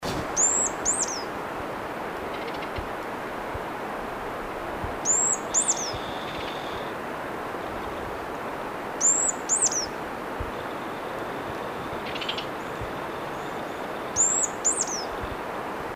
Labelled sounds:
Tawny-rumped Tyrannulet (Phyllomyias uropygialis)
- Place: Abra Malaga W slope, Peru
- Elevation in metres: 3840
- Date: 2008-07-23 07:00